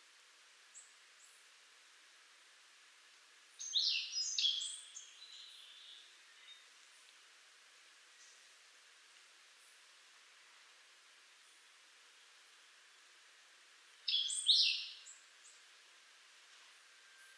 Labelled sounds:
Orange-billed Nightingale-Thrush (Catharus aurantiirostris)
- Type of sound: song